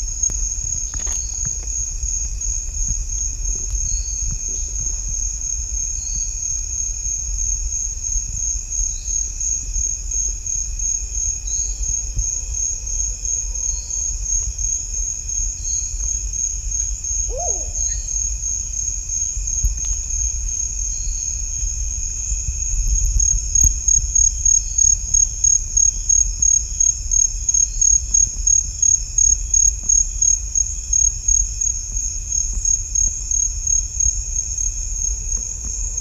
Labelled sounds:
Black-and-white Owl (Strix nigrolineata)
- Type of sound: call